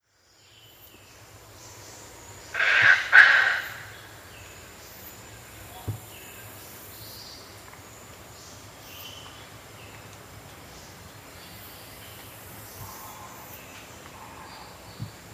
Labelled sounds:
Black Hornbill (Anthracoceros malayanus)
- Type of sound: call
- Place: Samunsam Wildlife Sanctuary, Malaysia
- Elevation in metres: 30
- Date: 2018-07-01 10:00